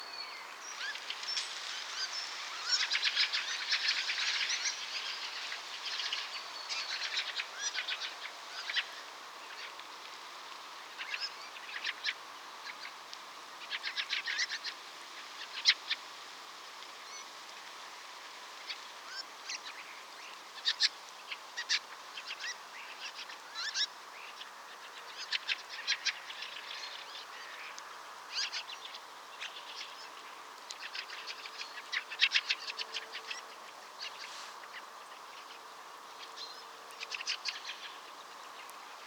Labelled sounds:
Fieldfare (Turdus pilaris)
- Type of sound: flight call
- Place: Gif-sur-Yvette, Essonne, Île-de-France, France
- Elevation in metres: 70
- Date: 2020-01-11 08:30